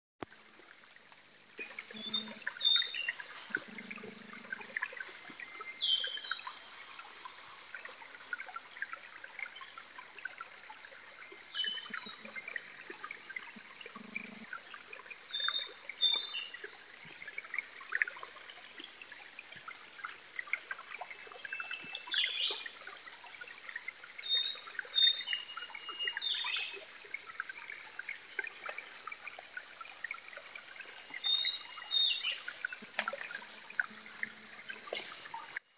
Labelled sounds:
Huet's Fulvetta (Alcippe hueti)
- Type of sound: song
- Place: Xianning Shi, Hubei Sheng, China
- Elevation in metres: 200
- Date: 2018-05-29 10:30